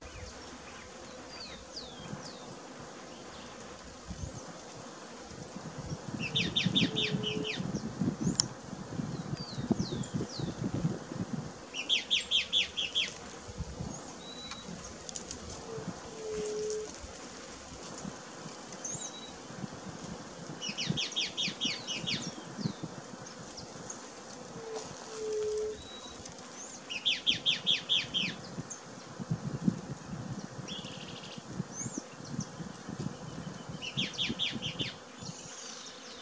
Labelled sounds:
Fuscous Flycatcher (Cnemotriccus fuscatus)
- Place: Rincón de los Ciervos, Departamento de Artigas, Uruguay
- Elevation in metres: 60
- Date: 2021-10-06 11:00